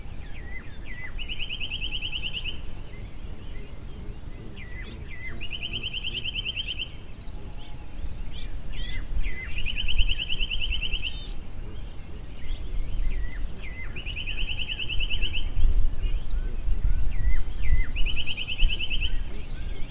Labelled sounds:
Grey-capped Warbler (Eminia lepida)
- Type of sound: song
- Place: Aberdares Country Club, Nyeri County, Kenya
- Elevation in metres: 2000
- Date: 2017-10-21 17:30